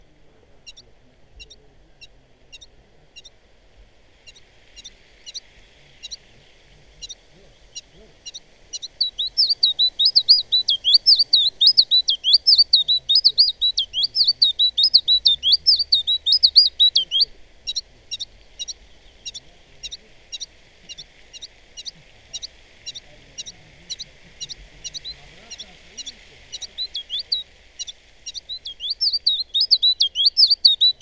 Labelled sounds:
Common Chiffchaff (Phylloscopus collybita)
- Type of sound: song
- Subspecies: tristis
- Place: Krasnovisherskiy rayon, Perm Krai, Russian Federation
- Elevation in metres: 440
- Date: 2016-06-05 17:05